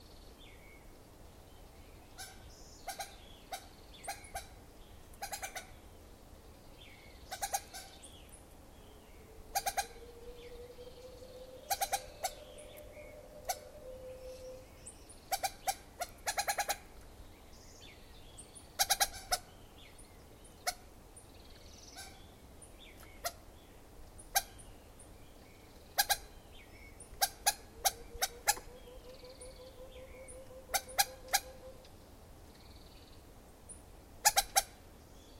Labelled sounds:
Chestnut-throated Huet-huet (Pteroptochos castaneus)
- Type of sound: call, song
- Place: Reserva Nacional Altos de Lircay, Vilches, Region VII, Chile
- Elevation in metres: 1405
- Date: 2011-11-12 6:48
- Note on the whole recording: After playback. Distance to mic. 4-10m, calls by both member sof pair. Song given by third bird in background